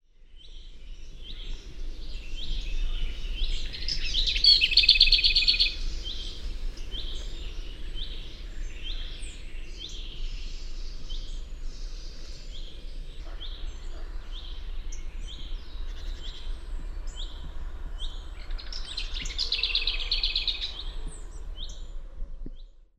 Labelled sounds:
Lesser Whitethroat (Curruca curruca)
- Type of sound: song
- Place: Källvik, Trosa, Södermanlands län, Sweden
- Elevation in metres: 10
- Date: 2020-05-29 06:00